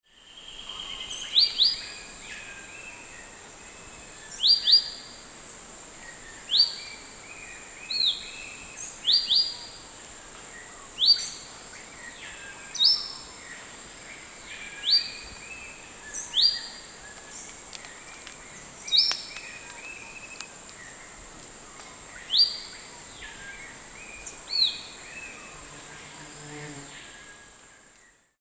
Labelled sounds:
White-lored Euphonia (Euphonia chrysopasta)
- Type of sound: song
- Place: Canopy Walkway, Iwokrama Reserve, Guyana
- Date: 2010-11-16